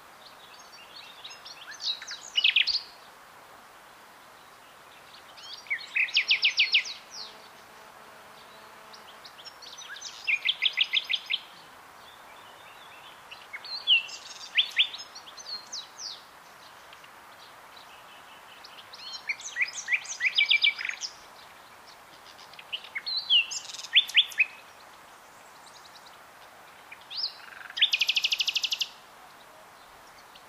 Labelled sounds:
Common Nightingale (Luscinia megarhynchos)
- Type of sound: song